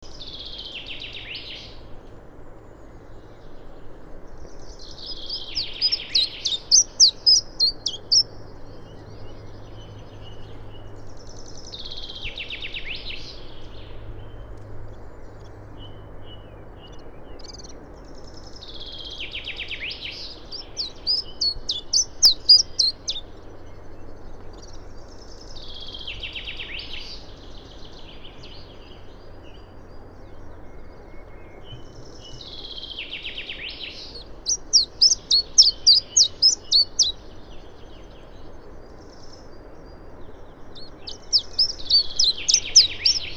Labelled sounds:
Mountain Chiffchaff (Phylloscopus sindianus)
- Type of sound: song
- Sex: male
- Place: Stepantsminda, Mtskheta-Mtianeti, Georgia
- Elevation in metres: 1900
- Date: 2009-05-28 11:00